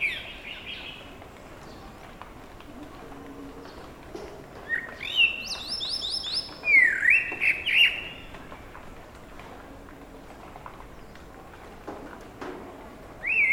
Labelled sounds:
Chinese Blackbird (Turdus mandarinus)
- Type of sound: song
- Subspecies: mandarinus
- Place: Tianlin Community, Shanghai, China
- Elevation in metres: 10
- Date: 2022-05-12 13:30
- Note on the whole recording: Sony PCM-D10 singing in the rain